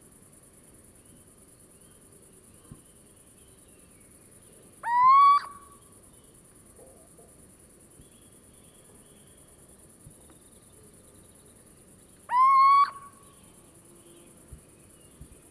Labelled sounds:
Little Owl (Athene noctua)
- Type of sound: song